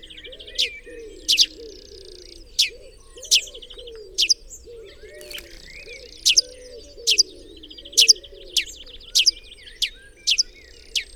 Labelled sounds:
Eurasian Tree Sparrow (Passer montanus)